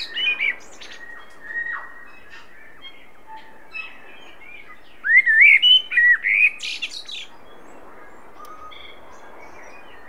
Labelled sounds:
Common Blackbird (Turdus merula)
- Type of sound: song